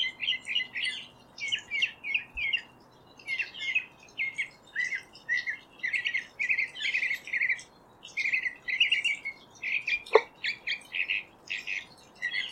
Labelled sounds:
Northern Mockingbird (Mimus polyglottos)
- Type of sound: song